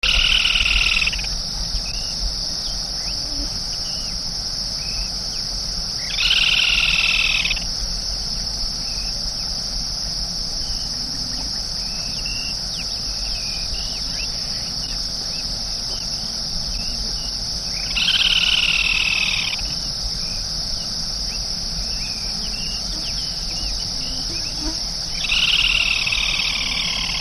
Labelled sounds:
Rufous-faced Crake (Laterallus xenopterus)
- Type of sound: song
- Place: Aguará Ñu, Canindeyú, Paraguay
- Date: 1997-12-08